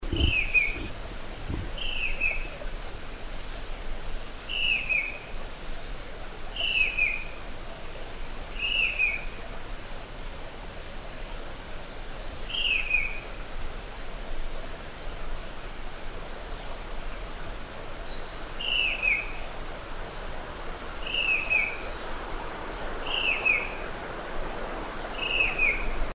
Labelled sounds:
Tufted Titmouse (Baeolophus bicolor)
- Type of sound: song
- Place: Schoolhouse Gap Trail, Great Smoky Mountains National Park, Tennessee, United States
- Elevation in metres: 500
- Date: 2011-05-25